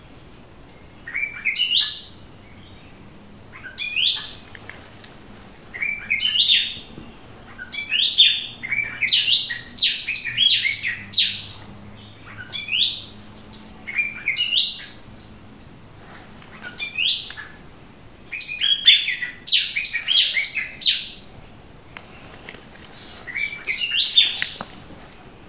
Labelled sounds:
Annam Limestone Babbler (Gypsophila annamensis)
- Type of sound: song
- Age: adult
- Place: Tambon Rong Kwang, Amphoe Rong Kwang, Chang Wat Phrae, Thailand
- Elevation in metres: 260
- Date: 2021-02-16 16:00